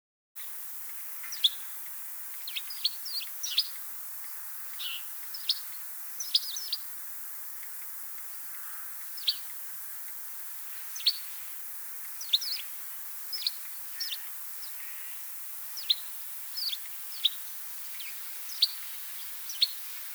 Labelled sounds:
Eurasian Tree Sparrow (Passer montanus)
- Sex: female, male
- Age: adult, juvenile
- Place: Reisch, Landsberg am Lech, Upper Bavaria, Bavaria, Germany
- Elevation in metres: 650
- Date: 2022-09-23 11:29
- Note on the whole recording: about 20 Tree Sparrows sit in the sun on the top of a tree near a barn, communicating with little high and sweet sounds